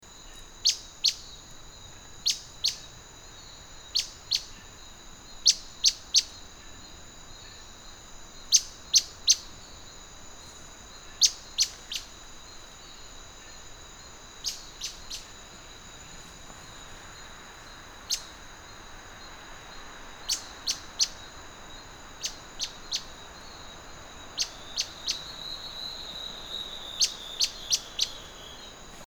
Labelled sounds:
Spotted Antbird (Hylophylax naevioides)
- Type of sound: call
- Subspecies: capnitis
- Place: Las Heliconias Lodge, Volcan Tenorio, Alajuela, Costa Rica
- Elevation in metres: 800
- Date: 2011-02-21 16:00
- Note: natural calls from an agitated bird